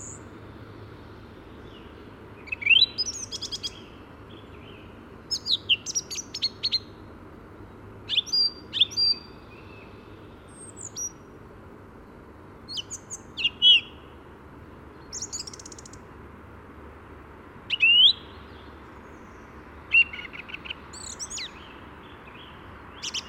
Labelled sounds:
Song Thrush (Turdus philomelos)
- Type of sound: song